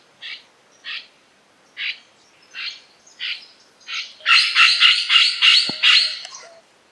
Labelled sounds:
Blue-headed Parrot (Pionus menstruus)
- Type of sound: flight call, song
- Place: Santa Rita do Novo Destino, Goiás, Chácara Jayrson, Brazil
- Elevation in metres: 500
- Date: 2020-07-12 8:54